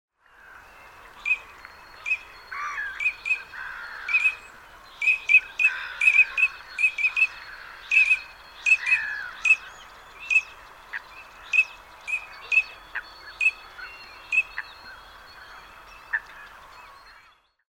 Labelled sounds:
Eurasian Teal (Anas crecca)
- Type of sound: call
- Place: Provinciaal Overstromingsgebied Jutse Plassen (near Putte), Antwerpen, Vlaanderen, Belgium
- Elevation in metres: 10
- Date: 2021-01-31 09:00